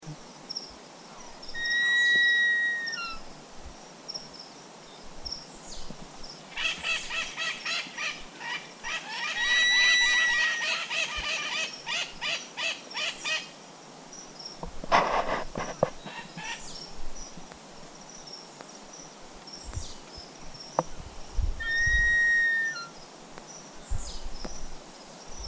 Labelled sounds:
Chaco Eagle (Buteogallus coronatus)
- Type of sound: call
- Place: Três Lagoas, Mato Grosso do Sul, Brazil
- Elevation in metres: 320
- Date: 2013-03-26 07:00
- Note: FNJV 29921 - Casa da Floresta